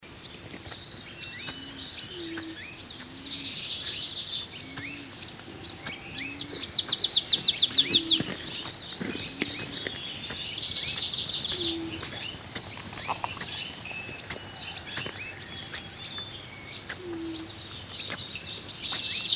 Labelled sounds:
Piura Hemispingus (Sphenopsis piurae)
- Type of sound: dawn song
- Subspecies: piurae
- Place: Loja: Bosque de Hanne, 2 km WSW Utuana, Ecuador
- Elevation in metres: 2350
- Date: 2003-02-14